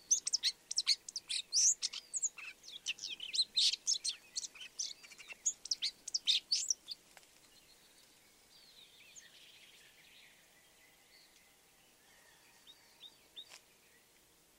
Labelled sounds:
Red-backed Shrike (Lanius collurio)